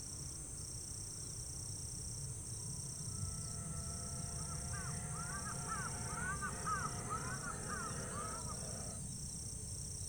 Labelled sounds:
Giant Snipe (Gallinago undulata)
- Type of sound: song
- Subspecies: undulata
- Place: savane corossony, Sinnamary, French Guiana
- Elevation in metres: 10
- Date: 2021-05-19 05:30
- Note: Snipes study, full-night recorded in wet savannah